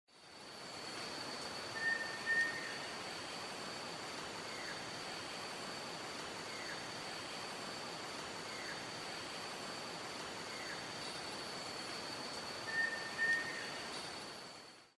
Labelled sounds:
Rufous-breasted Antthrush (Formicarius rufipectus)
- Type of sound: song
- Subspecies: thoracicus
- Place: Bosque Protector Colonso, Tena, Napo, Ecuador
- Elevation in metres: 1100
- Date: 2011-12-13 16:30